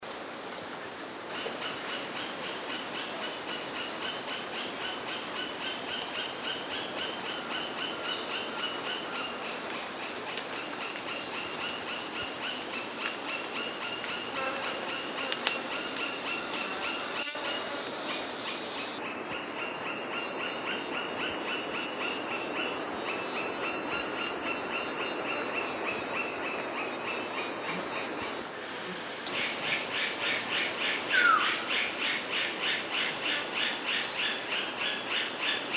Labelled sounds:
Plain-winged Woodcreeper (Dendrocincla turdina)
- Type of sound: song
- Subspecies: taunayi
- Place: Estação Ecológica de Murici, Murici, Alagoas, Brazil
- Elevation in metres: 540
- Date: 2002-10-11 9:35
- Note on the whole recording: DCB 429-9B, natural and after play-back